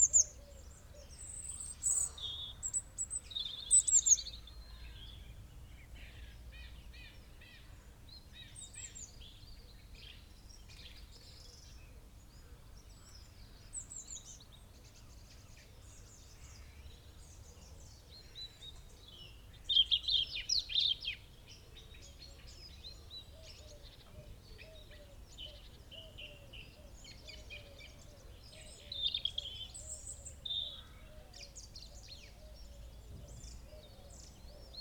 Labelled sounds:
European Robin (Erithacus rubecula)
- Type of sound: song
- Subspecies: melophilus
- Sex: male
- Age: adult
- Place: Ryedale District, (near Helperthorpe), North Yorkshire, England, United Kingdom
- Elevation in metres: 80
- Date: 2020-02-08 07:38
- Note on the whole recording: Robin song ... LS14 ... Rode lavalier mics ... not filtered ... background noise ... lavs clipped to twigs ... taken from extended recording